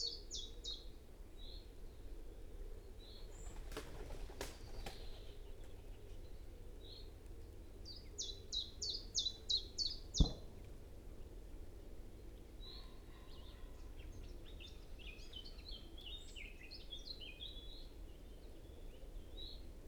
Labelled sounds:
Common Chiffchaff (Phylloscopus collybita)
- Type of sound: song